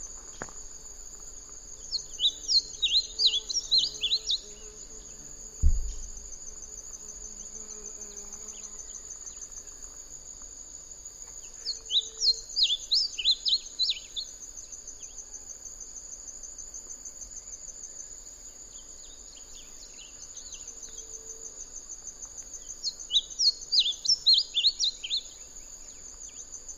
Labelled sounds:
Orange-breasted Bunting (Passerina leclancherii)
- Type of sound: song